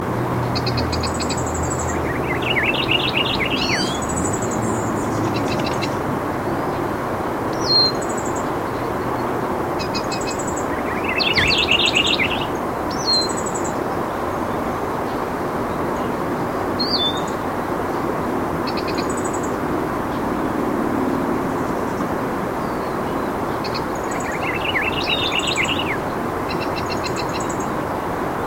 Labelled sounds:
Purple Finch (Haemorhous purpureus)
- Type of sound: song
- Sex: male
- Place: Shadyglen Lane, San Dimas, Los Angeles County, California, United States
- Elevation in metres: 300
- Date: 2017-05-14 10:25
- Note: Recorded in a residential neighborhood only about 1 km from a major highway. Road noise is audible in the background. Edits to the file: trimmed at both ends and normalized to -3 dB. Equipment: Sony PCM-M10, Sennheiser ME62, and a Telinga 22 inch dish